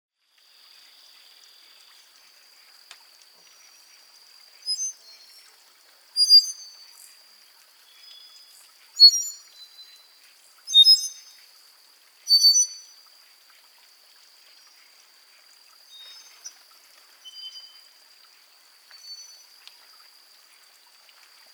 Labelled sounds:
Andean Solitaire (Myadestes ralloides)
- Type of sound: song
- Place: Sacramento, on road La Paz - Coroico (La Paz), Bolivia
- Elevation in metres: 2200
- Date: 2016-09-16 18:30
- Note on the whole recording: Natural song at dusk from a bird (different from that in XC350978, which may be the bird singing in the background) unseen, but perched along high rock wall with a small waterfall above road in subtropical cloudforest. Simultaneously being recorded by Guy Kirwan